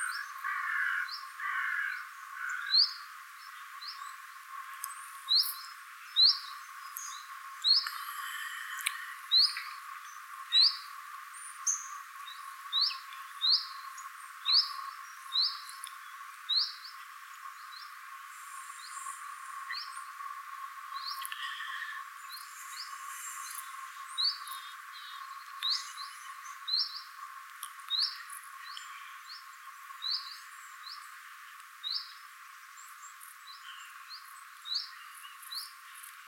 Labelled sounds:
Common Chiffchaff (Phylloscopus collybita)
- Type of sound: call